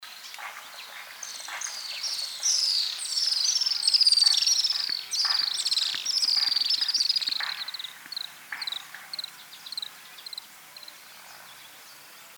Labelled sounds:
Little Swift (Apus affinis)
- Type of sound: flight call
- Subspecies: aerobates
- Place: Kilgoris, Narok County, Kenya
- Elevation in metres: 1800
- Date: 2018-11-25 17:53